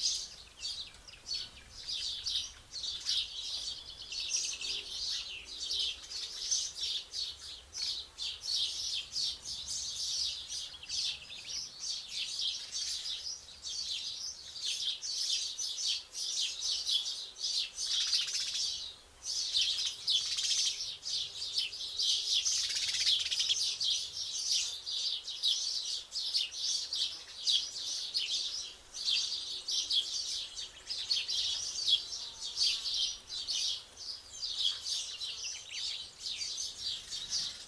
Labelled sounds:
House Sparrow (Passer domesticus)